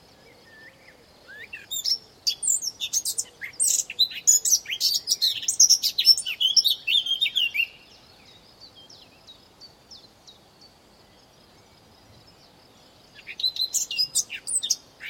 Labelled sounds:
Eurasian Blackcap (Sylvia atricapilla)
- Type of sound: song